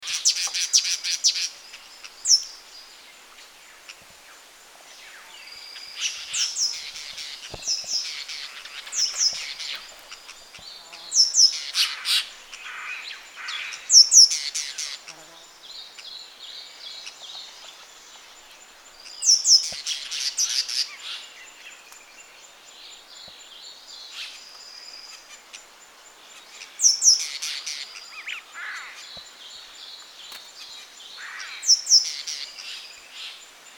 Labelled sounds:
Southern Black Tit (Melaniparus niger)
- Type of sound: call
- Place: Liwonde NP southern area, Machinga, Southern Region, Malawi
- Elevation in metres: 480
- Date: 2015-12-06 08:54